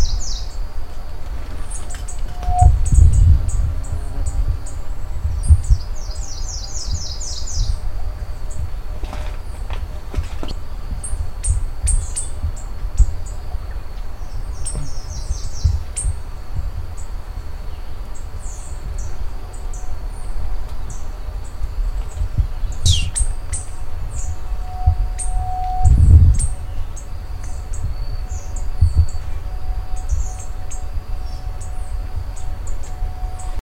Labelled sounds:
Ochre-breasted Brushfinch (Atlapetes semirufus)
- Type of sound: song